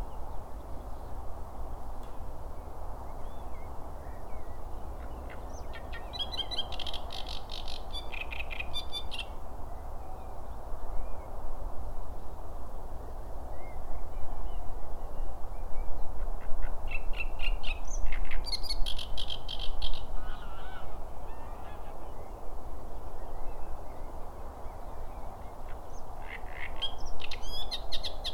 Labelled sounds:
Great Reed Warbler (Acrocephalus arundinaceus)
- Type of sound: song